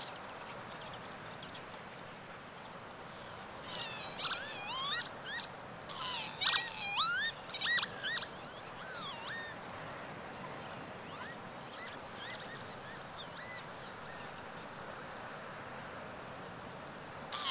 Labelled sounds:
Northern Lapwing (Vanellus vanellus)
- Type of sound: nocturnal flight call